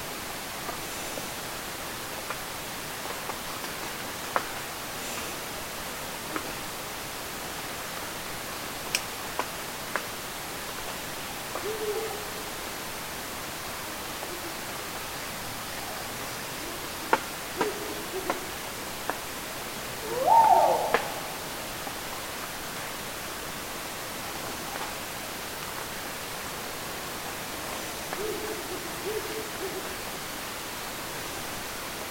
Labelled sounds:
African Wood Owl (Strix woodfordii)
- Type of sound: call